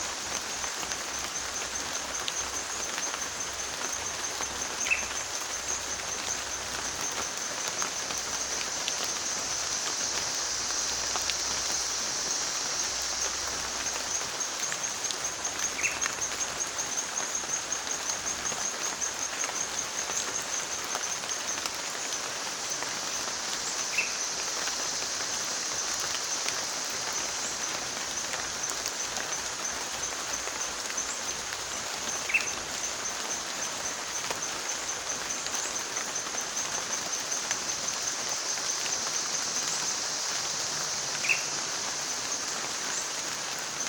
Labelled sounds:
Black-faced Antthrush (Formicarius analis)
- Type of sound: song